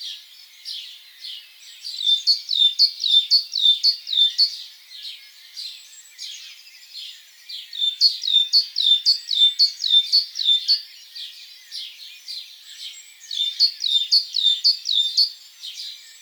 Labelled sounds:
Great Tit (Parus major)
- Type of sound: song